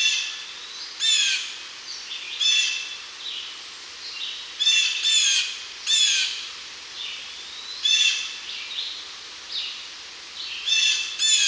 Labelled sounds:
Blue Jay (Cyanocitta cristata)
- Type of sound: call